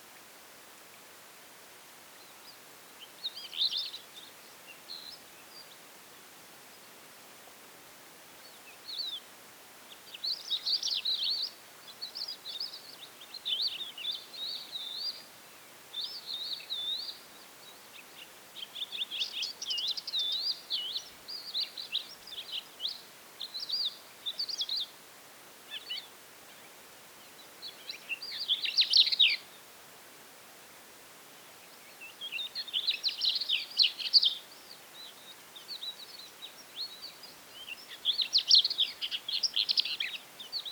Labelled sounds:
Thekla's Lark (Galerida theklae)